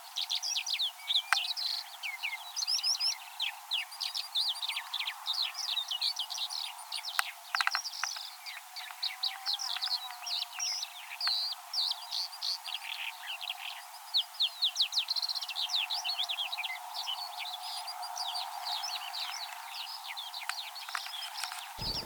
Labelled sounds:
White-winged Lark (Alauda leucoptera)
- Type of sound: song